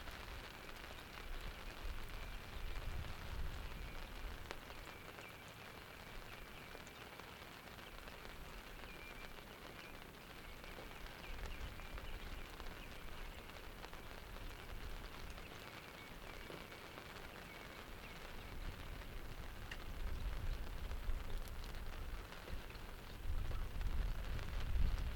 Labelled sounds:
Common Redshank (Tringa totanus)
- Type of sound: nocturnal flight call
- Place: Rùm, Highland Council, Scotland, United Kingdom
- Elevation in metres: 10
- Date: 2021-04-18 00:44